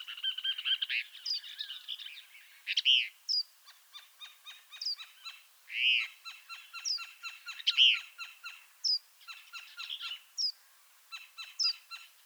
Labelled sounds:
Cassin's Kingbird (Tyrannus vociferans)